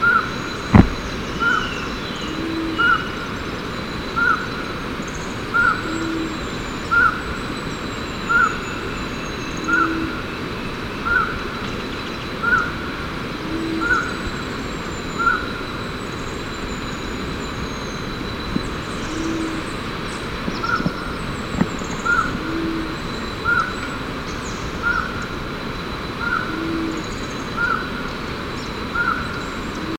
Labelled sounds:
Highland Tinamou (Nothocercus bonapartei)
- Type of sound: song